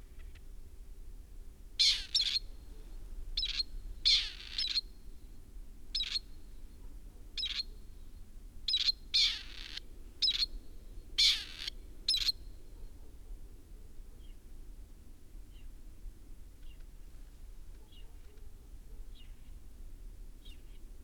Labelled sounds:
Grey Partridge (Perdix perdix)